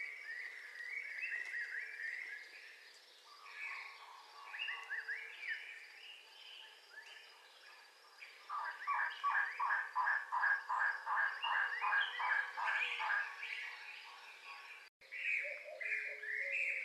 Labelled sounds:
Elegant Trogon (Trogon elegans)
- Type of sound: song